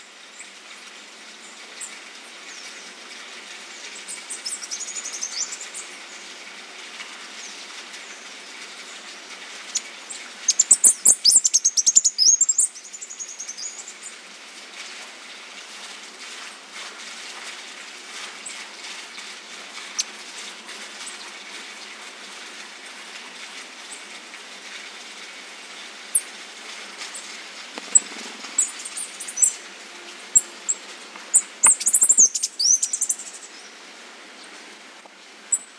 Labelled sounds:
Sooty-capped Bush Tanager (Chlorospingus pileatus)
- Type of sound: song